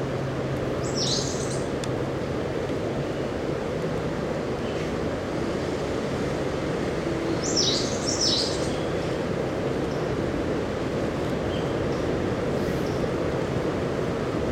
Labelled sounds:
Lesser Greenlet (Pachysylvia decurtata)
- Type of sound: call